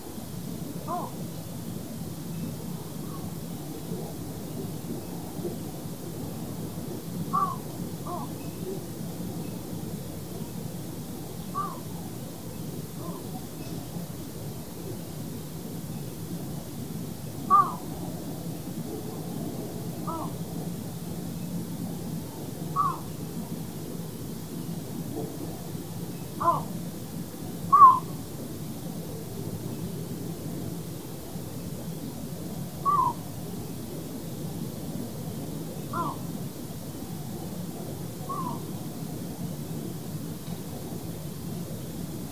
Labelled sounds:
Eurasian Bittern (Botaurus stellaris)
- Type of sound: flight call, nocturnal flight call
- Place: Gmina Maszewo (near Rożnowo Nowogardzkie), goleniowski, Województwo zachodniopomorskie, Poland
- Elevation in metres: 50
- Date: 2021-03-12 20:00
- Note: At least 2 birds togheter